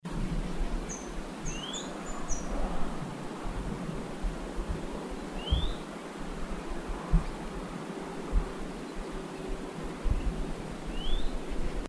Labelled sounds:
Orange-headed Tanager (Thlypopsis sordida)
- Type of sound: song
- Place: Porto Ferreira, São Paulo, Brazil
- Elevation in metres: 600
- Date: 2010-11-09 11:00